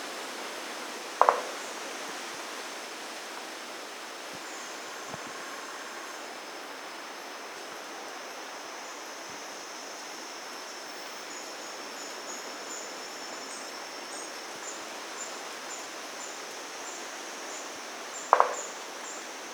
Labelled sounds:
Crimson-bellied Woodpecker (Campephilus haematogaster)
- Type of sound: drumming
- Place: Guna Yala, Guna Yala Comarca, Panama
- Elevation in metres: 380
- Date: 2019-02-06 17:00